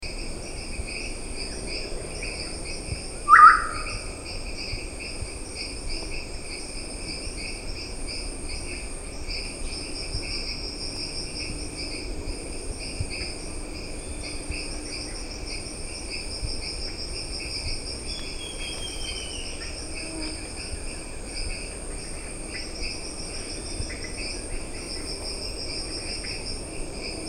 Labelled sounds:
Black-capped Tinamou (Crypturellus atrocapillus)
- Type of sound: song
- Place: Rio Branco, Acre, Brazil
- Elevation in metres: 150
- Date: 2013-10-09 16:30